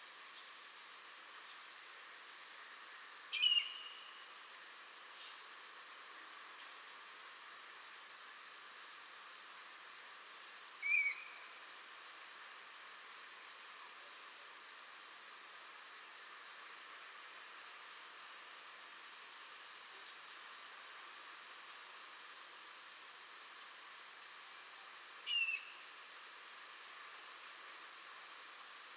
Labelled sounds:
European Golden Plover (Pluvialis apricaria)
- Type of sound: nocturnal flight call
- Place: Plaça Vila VNG - Catalunya, Spain
- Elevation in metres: 20
- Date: 2021-12-14 02:14